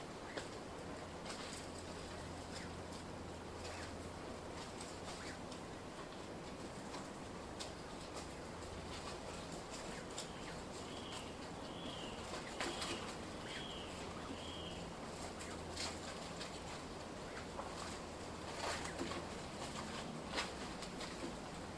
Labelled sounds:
Southern Cassowary (Casuarius casuarius)
- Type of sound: Brush-turkeys scraping and scratching